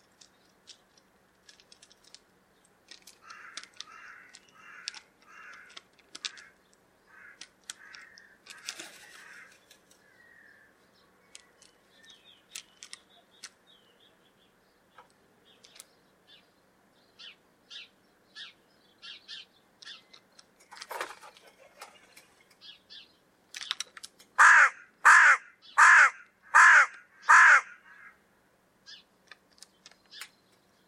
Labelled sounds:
Hooded Crow (Corvus cornix)